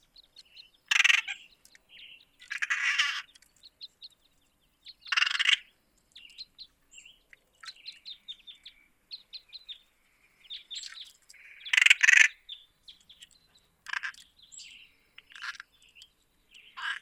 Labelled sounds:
Clark's Nutcracker (Nucifraga columbiana)
- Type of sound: call